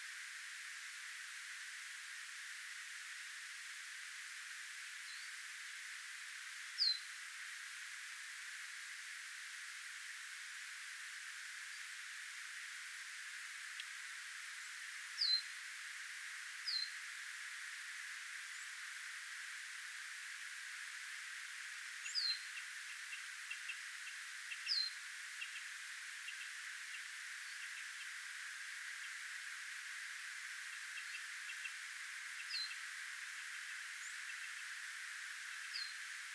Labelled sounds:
Coal Tit (Periparus ater)
- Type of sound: call